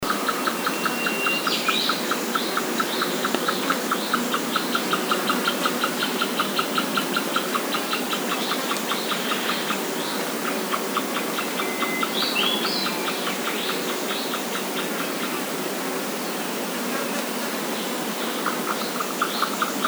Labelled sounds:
Reeves's Pheasant (Syrmaticus reevesii)
- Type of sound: alarm call
- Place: Dongzhai Nature Reserve (disused road through forest), Henan Province, China
- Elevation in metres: 280
- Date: 2014-06-16 08:57
- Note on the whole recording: A group of three males and a female seen together - the female flew a short distance and started calling, the males walked off quietly. This is presumably the same female as XC182998, still calling from the same area